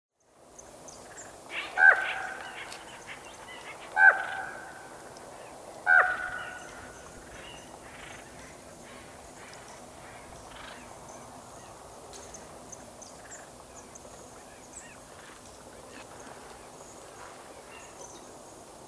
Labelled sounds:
Northern Raven (Corvus corax)
- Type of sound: call
- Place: Big Laguna Lake, Cleveland National Forest (near Mount Laguna), San Diego County, California, United States
- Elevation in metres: 1600
- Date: 2018-11-17 06:56